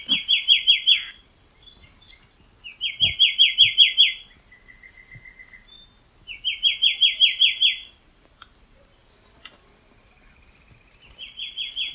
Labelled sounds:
Golden Vireo (Vireo hypochryseus)
- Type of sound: song
- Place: Terrero, Tonatico, Estado de México, Mexico
- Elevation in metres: 1600
- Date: 2021-08-07 09:00